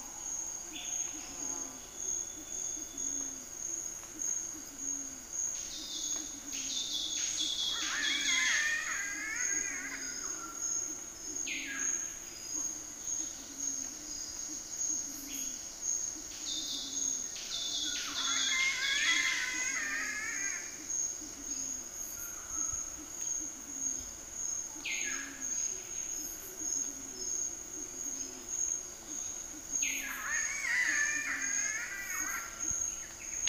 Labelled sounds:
Black-eared Catbird (Ailuroedus melanotis)
- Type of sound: song